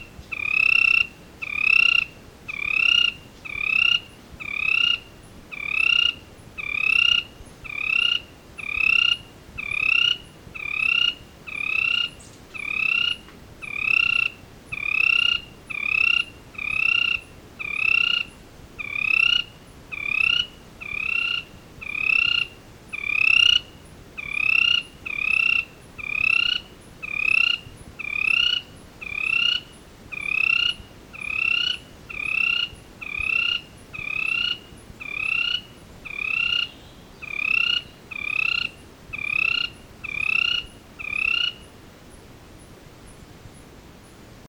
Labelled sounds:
Spillmann's Tapaculo (Scytalopus spillmanni)
- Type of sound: song